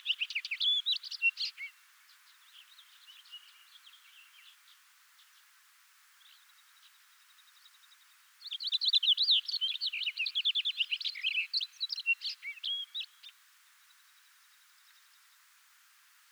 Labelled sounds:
Cassin's Finch (Haemorhous cassinii)